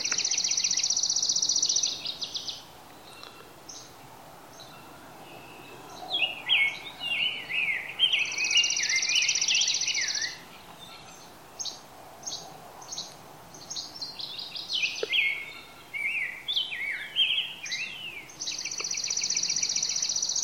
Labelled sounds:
Rose-breasted Grosbeak (Pheucticus ludovicianus)
- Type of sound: song
- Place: Burrillville, Providence County, Rhode Island, United States
- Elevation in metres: 180
- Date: 2015-05-04 07:30